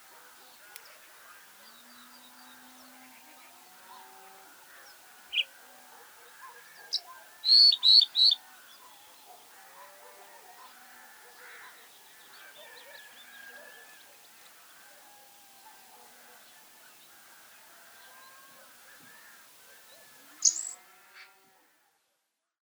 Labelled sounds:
Bluethroat (Luscinia svecica)
- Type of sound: song